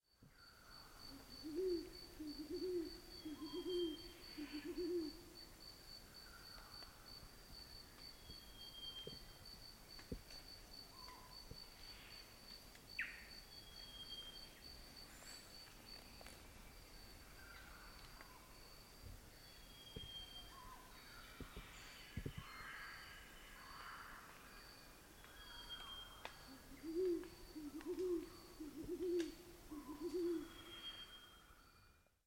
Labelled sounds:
Zoe's Imperial Pigeon (Ducula zoeae)
- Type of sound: call
- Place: Central Province, Papua New Guinea
- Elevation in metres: 750
- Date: 2017-08-17 06:30
- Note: Calling along Lookout Trail. Not seen (although others seen a little later further along main trail)